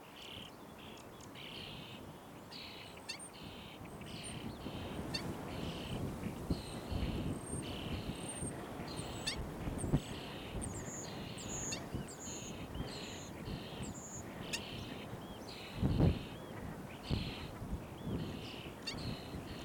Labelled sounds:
Common Starling (Sturnus vulgaris)